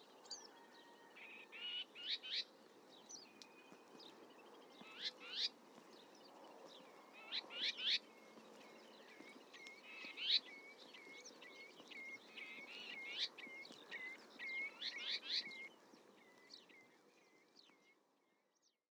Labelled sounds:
Common Whitethroat (Curruca communis)
- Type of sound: alarm call